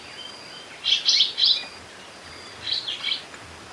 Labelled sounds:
Southern Rough-winged Swallow (Stelgidopteryx ruficollis)
- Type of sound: call
- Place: Santa Rita do Novo Destino, Goiás, Chácara Jayrson, Brazil
- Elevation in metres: 500
- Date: 2022-06-10 9:27